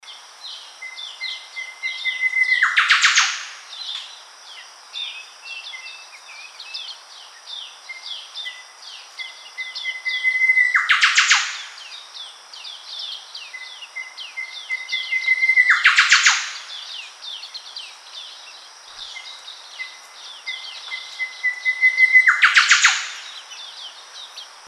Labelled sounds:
Oriole Whistler (Pachycephala orioloides)
- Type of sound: song
- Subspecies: centralis
- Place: Kolombangara, Hambere-Camp Prof route 450-600m, New Georgia Group, Western Province, Solomon Islands
- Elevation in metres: 500
- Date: 2015-09-05 12:23